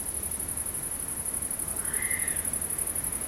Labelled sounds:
Western Barn Owl (Tyto alba)
- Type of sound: nocturnal flight call
- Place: Moeskroen, Henegouwen, Waals Gewest, Belgium
- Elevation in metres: 40
- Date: 2020-08-15 23:00